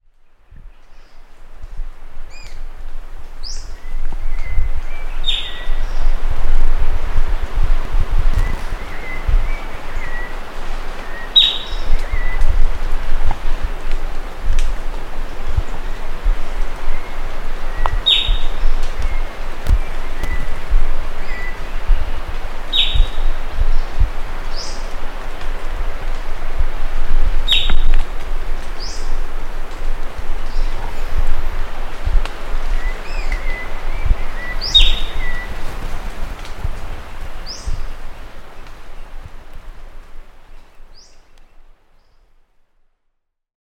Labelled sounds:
Rufous-capped Antthrush (Formicarius colma)
- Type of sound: call
- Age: adult
- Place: Pousada Salve Floresta, Tapiraí, São Paulo, Brazil
- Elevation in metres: 300
- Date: 2016-07-10 07:01